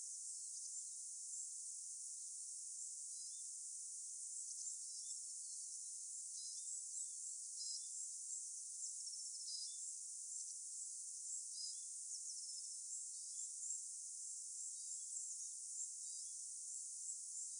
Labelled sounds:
Goldcrest (Regulus regulus)
- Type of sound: call